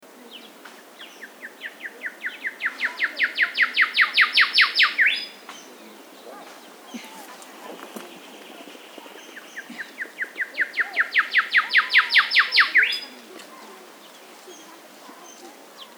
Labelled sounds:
Yellow-throated Whistler (Pachycephala macrorhyncha)
- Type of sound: song
- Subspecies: compar
- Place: Leti Moa Lakor, Maluku Barat Daya, Maluku, Indonesia
- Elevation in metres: 90
- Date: 2013-10-23 16:09